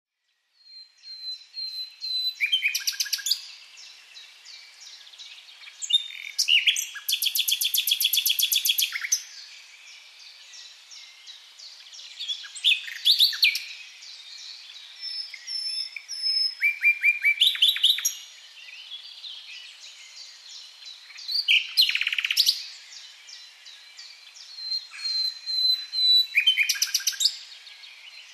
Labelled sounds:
Common Nightingale (Luscinia megarhynchos)
- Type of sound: song
- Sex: male
- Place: Berlare, East Flanders, Flemish Region, Belgium
- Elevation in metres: 0
- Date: 2006-05-17 17:00
- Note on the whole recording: Locatie: Overmere, Maaidonk Polsmeersen, gemengd loofbos / pinusbos